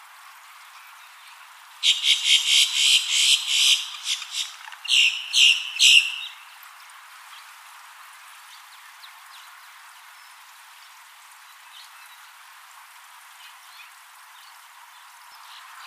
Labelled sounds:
Boat-tailed Grackle (Quiscalus major)
- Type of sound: song
- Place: North Myrtle Beach, Horry, South Carolina, United States
- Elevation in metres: 0
- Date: 2013-04-11 09:00